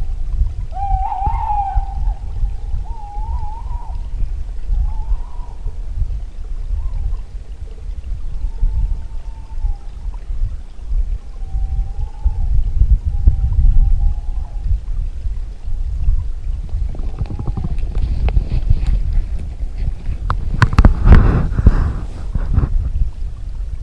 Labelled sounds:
Tawny Owl (Strix aluco)